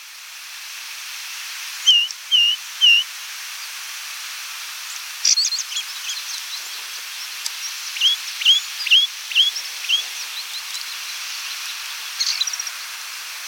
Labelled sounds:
Ring Ouzel (Turdus torquatus)
- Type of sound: song
- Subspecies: torquatus
- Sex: male
- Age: adult
- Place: Ryedale District, North Yorkshire, England, United Kingdom
- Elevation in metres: 320
- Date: 2021-05-12 11:00
- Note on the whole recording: The male in this clip is unusual in that it is singing the Rosedale Type 1 (homologous) simple song and mixing this with Type 2 & 3 forms. The Type 2 form of the simple song is frequently seen in other Rosedale birds repertoire but the Type 3 seems to be unique to this bird. This bird is the son of recording XC694487